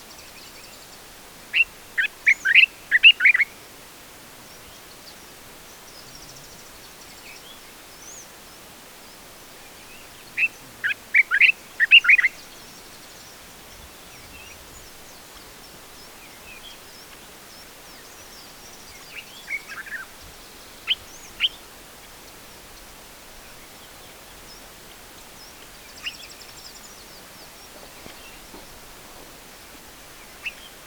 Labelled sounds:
Dark-capped Bulbul (Pycnonotus tricolor)
- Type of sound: song